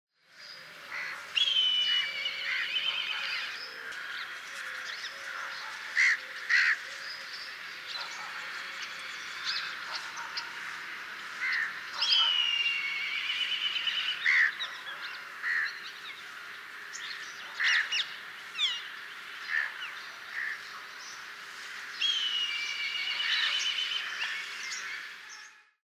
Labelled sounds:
Black Kite (Milvus migrans)
- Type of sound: call
- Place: Jodhpur, Jodhpur, Rajasthan, India
- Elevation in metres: 220
- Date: 2019-02-24 07:45